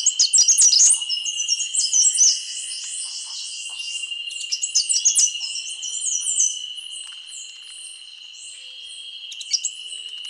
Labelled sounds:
White-lored Warbler (Myiothlypis conspicillata)
- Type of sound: song